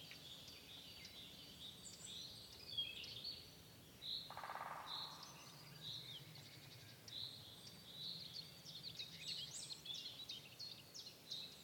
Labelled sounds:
Great Spotted Woodpecker (Dendrocopos major)
- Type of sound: drumming